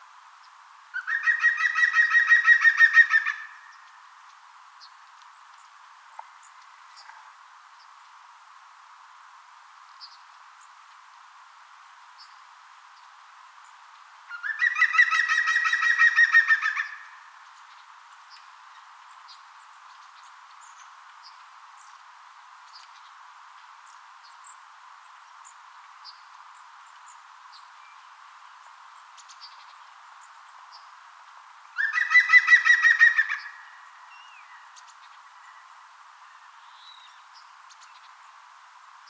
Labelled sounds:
European Green Woodpecker (Picus viridis)
- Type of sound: song
- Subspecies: viridis
- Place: Bogenseekette, Lietzengrabenniederung, Berlin, Germany
- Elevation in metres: 50
- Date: 2013-04-08 18:14